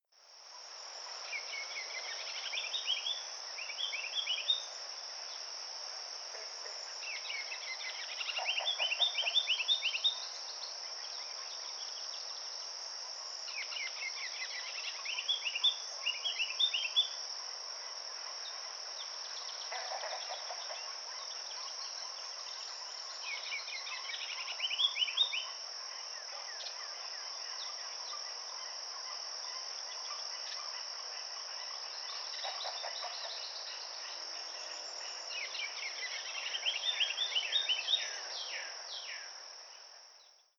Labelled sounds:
Ruby-crowned Kinglet (Corthylio calendula)
- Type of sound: song
- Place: Plauche camp, Plaucheville, Avoyelles Parish, Louisiana, United States
- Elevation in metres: 10
- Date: 2017-04-03 09:55
- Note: Field Number: LA2017 JRS 15